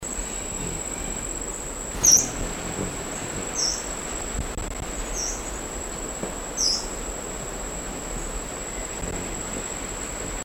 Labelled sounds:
White-whiskered Hermit (Phaethornis yaruqui)
- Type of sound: call
- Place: Pichincha: Río Guaycuyacu, Ecuador
- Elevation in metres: 550
- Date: 2019-09-25 10:30